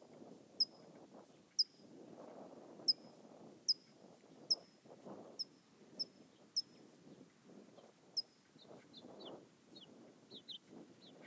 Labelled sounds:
California Towhee (Melozone crissalis)